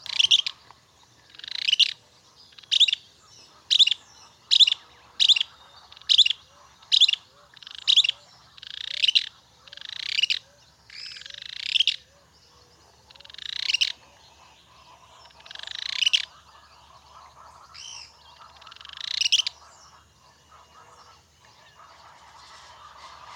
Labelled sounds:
Tawny-crowned Pygmy Tyrant (Euscarthmus meloryphus)
- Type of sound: song